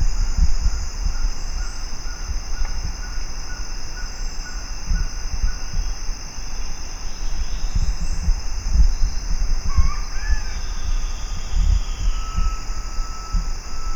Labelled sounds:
Scaly-breasted Woodpecker (Celeus grammicus)
- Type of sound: song